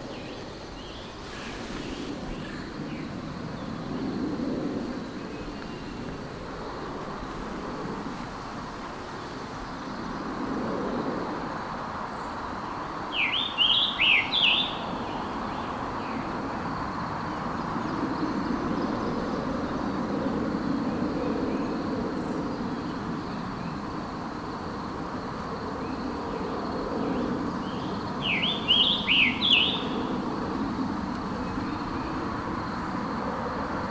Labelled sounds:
Scarlet Tanager (Piranga olivacea)
- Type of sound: song